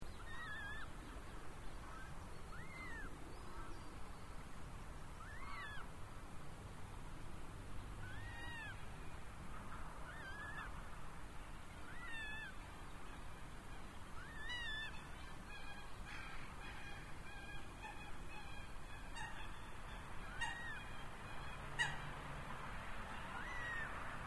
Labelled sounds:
Eurasian Coot (Fulica atra)
- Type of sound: call
- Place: Netherlands Trekvliet, Rijswijk, ZH, Netherlands
- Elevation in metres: -3
- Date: 2009-07-04 9:00